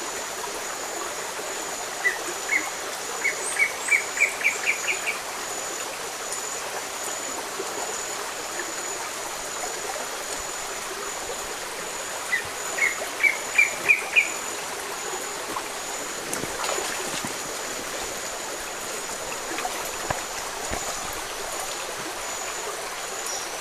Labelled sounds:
Black Antbird (Cercomacroides serva)
- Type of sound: song